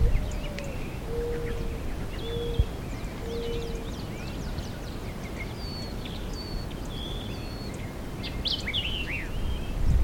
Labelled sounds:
White-eyed Vireo (Vireo griseus)
- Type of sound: song